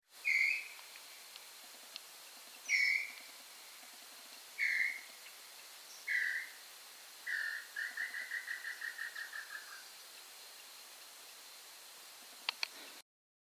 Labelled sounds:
Tataupa Tinamou (Crypturellus tataupa)
- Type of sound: song
- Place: Belo Oriente, Minas Gerais, Brazil
- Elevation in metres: 260
- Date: 2014-03-19 09:00